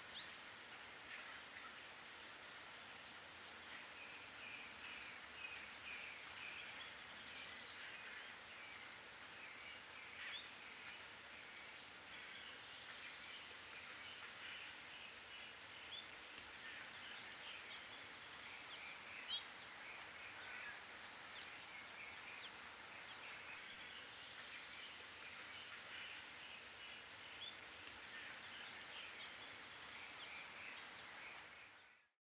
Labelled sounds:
Orange-crowned Warbler (Leiothlypis celata)
- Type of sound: call